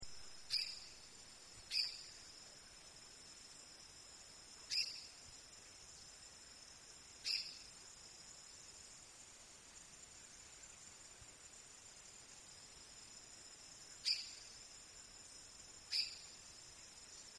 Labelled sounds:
Western Woodhaunter (Automolus virgatus)
- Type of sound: alarm call
- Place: El Chorogo, Puerto Armuelles, Chiriquí, Panama
- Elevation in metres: 300
- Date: 2011-03-08 18:45
- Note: Compare to XC6012- this bird was unseen